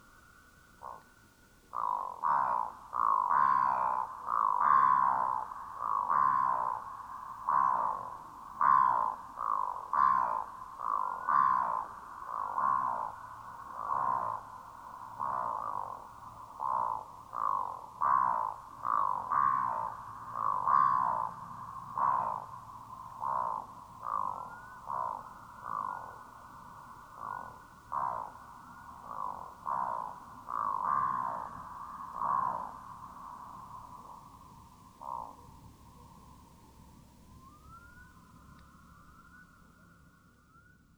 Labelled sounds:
Black-throated Loon (Gavia arctica)
- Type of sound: call
- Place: Bäcksjön, Umeå, Västerbottens län, Sweden
- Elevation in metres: 70
- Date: 2017-08-23 07:00